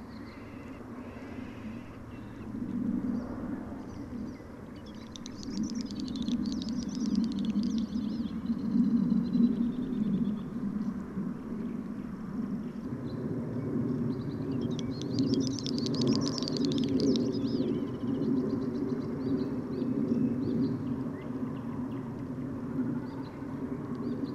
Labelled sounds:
Great Snipe (Gallinago media)
- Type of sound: song